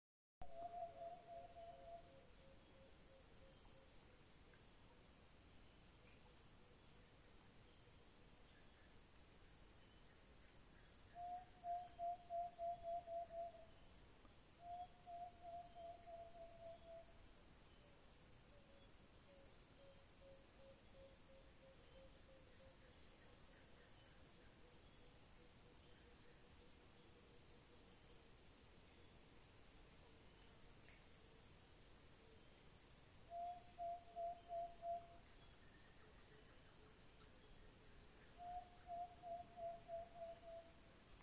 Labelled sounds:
Yellow-spotted Barbet (Buccanodon duchaillui)
- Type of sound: song
- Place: Bomi, Commonwealth, Grand Cape Mount, Liberia
- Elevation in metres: 20
- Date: 2022-01-23 14:30